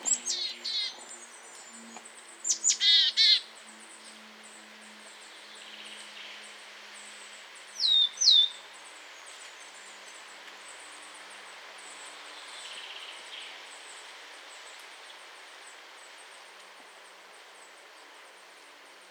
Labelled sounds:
Willow Tit (Poecile montanus)
- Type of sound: alarm call, call
- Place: Prémanon, Jura, Bourgogne Franche-Comté, France
- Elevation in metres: 1200
- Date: 2018-06-27 06:30